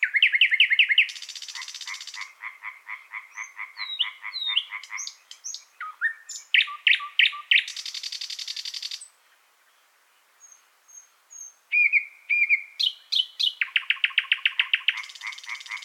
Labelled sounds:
Thrush Nightingale (Luscinia luscinia)
- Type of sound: song